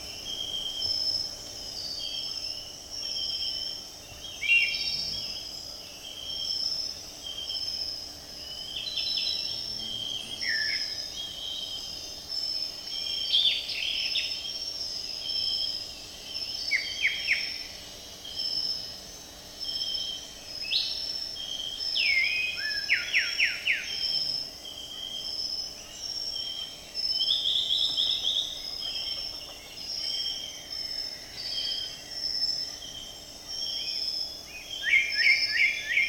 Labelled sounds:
Lawrence's Thrush (Turdus lawrencii)